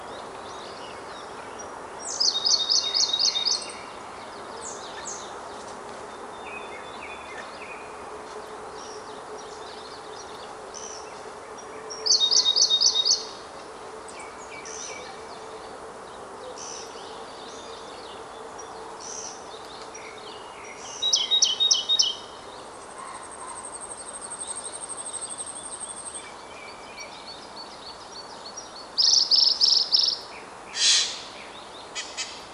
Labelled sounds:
Siberian Blue Robin (Larvivora cyane)
- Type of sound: song
- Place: Wolpyeong-dong area, West Daejeon, South Korea
- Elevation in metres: 80
- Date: 2014-04-23 08:30